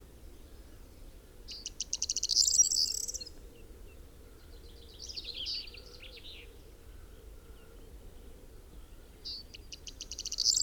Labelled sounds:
Corn Bunting (Emberiza calandra)
- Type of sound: call
- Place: Ryedale District (near Helperthorpe), North Yorkshire, England, United Kingdom
- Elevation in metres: 90
- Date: 2017-05-31 06:15